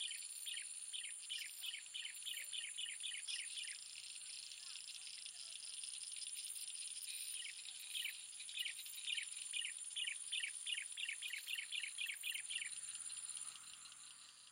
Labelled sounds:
Little Rush Warbler (Bradypterus baboecala)
- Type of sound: song